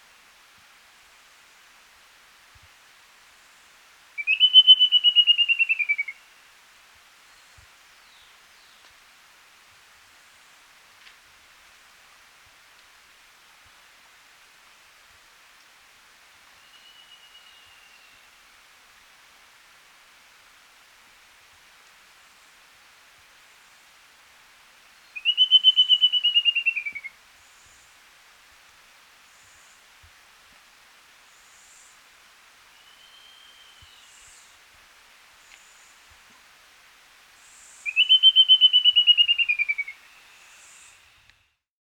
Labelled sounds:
Slaty-crowned Antpitta (Grallaricula nana)
- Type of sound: song